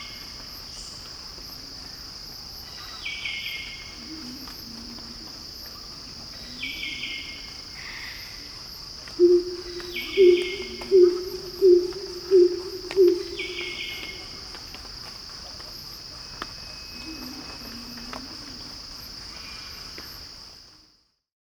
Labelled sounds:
Ivory-billed Coucal (Centropus menbeki)
- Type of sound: song